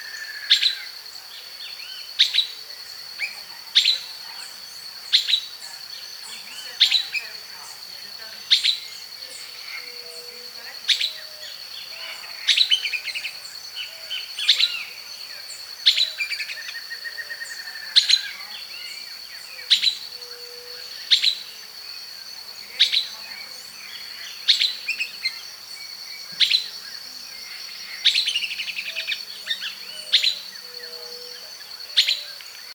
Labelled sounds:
Streaked Flycatcher (Myiodynastes maculatus)
- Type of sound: call